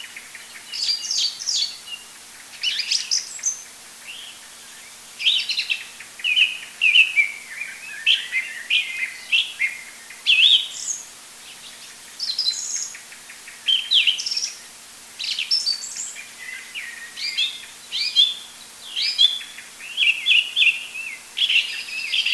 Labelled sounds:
Song Thrush (Turdus philomelos)
- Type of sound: song